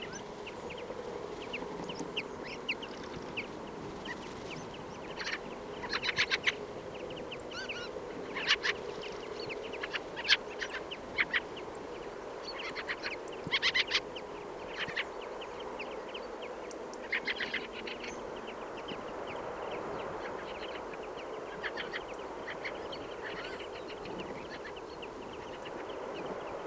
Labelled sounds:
Fieldfare (Turdus pilaris)
- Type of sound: flight call
- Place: Armorique Natural Regional Park (near Ouessant), Finistère, Bretagne, France
- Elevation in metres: 30
- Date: 2018-10-30 09:00